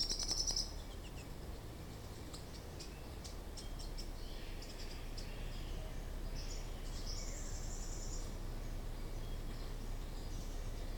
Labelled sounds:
Atherton Scrubwren (Sericornis keri)
- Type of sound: call